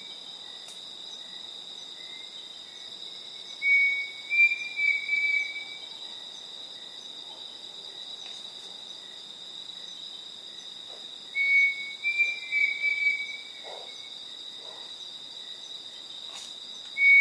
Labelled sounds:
Pavonine Cuckoo (Dromococcyx pavoninus)
- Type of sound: song